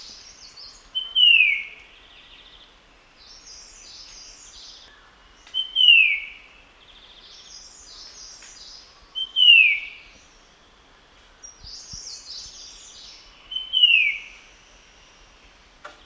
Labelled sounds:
Puff-throated Babbler (Pellorneum ruficeps)
- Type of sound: call
- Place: San Ju, Doi Lang, Fang, Chiangmai, Thailand
- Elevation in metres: 1700
- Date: 2019-02-18 09:00